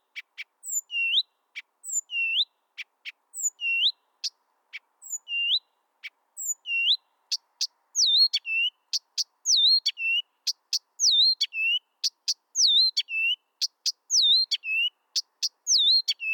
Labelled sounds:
Blyth's Reed Warbler (Acrocephalus dumetorum)
- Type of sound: song